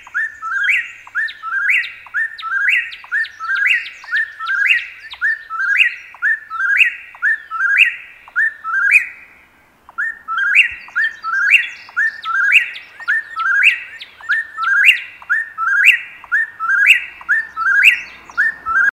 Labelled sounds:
Eastern Whip-poor-will (Antrostomus vociferus)
- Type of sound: song